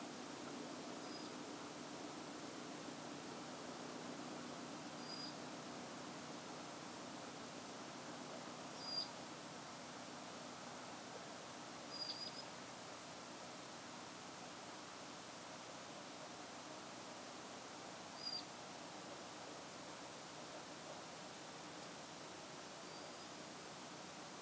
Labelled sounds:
Common Sandpiper (Actitis hypoleucos)
- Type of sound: call, flight call, nocturnal flight call
- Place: Knott End-on-Sea, Fylde, Lancashire, England, United Kingdom
- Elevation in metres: 0
- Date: 2019-05-11 03:16